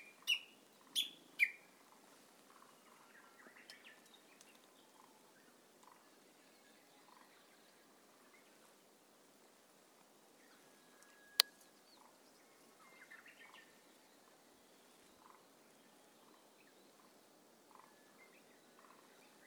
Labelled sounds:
Japanese Bush Warbler (Horornis diphone)